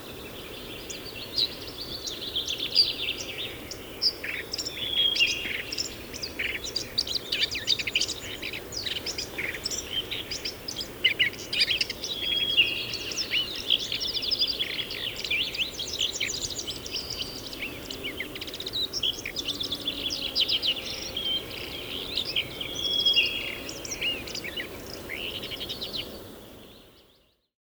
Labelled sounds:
Red-backed Shrike (Lanius collurio)